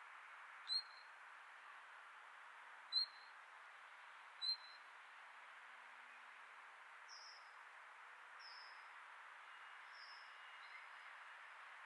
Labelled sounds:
Common Chiffchaff (Phylloscopus collybita)
- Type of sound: call